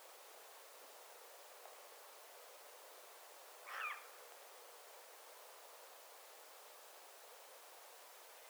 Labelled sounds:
Rook (Corvus frugilegus)
- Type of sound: aberrant, nocturnal flight call
- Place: Kerlouan, France
- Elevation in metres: 10
- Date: 2023-11-25 01:00
- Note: aberrant call of Rook